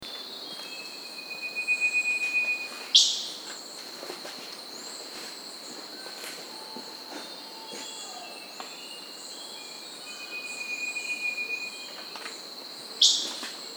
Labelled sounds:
Papuan Treecreeper (Cormobates placens)
- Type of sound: song
- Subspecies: placens
- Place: Arfak Mountain Trek, near Mokwan Village, Irian Jaya Barat, Papua, Indonesia
- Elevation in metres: 1600
- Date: 2013-08-05 08:13